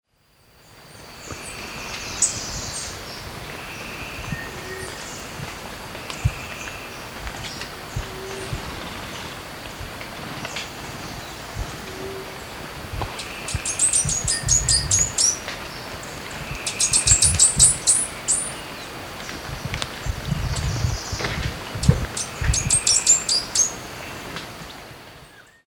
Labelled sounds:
Orange-eared Tanager (Chlorochrysa calliparaea)
- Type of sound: call
- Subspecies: bourcieri
- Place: Zamora-Chinchipe: Chinapinza, Ecuador
- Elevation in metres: 1550
- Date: 2001-05-31 07:15